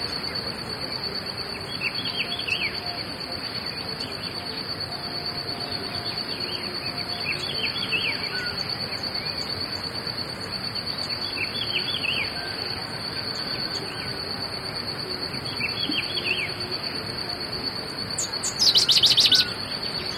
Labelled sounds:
Pale-headed Brushfinch (Atlapetes pallidiceps)
- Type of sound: song